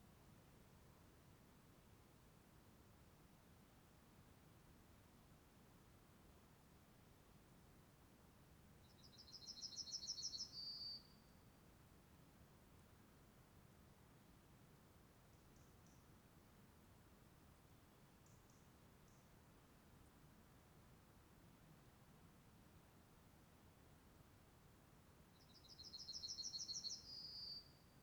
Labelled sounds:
Yellowhammer (Emberiza citrinella)
- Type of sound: song